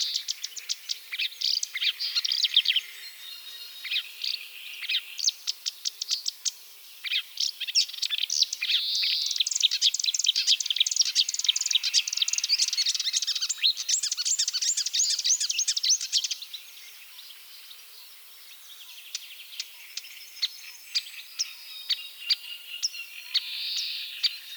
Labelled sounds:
Marsh Warbler (Acrocephalus palustris)
- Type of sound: song